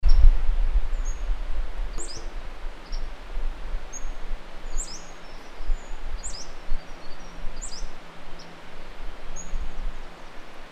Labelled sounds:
Pacific-slope Flycatcher (Empidonax difficilis)
- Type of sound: song
- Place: Viola, Shasta County, California, United States
- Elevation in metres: 1400
- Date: 2015-06-05 09:00
- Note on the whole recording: Raw recording. Bird singing from perch in tree near deck of cabin. Rushing creek and airplane in background